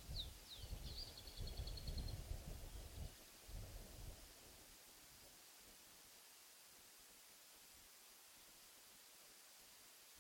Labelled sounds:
Semicollared Flycatcher (Ficedula semitorquata)
- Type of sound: song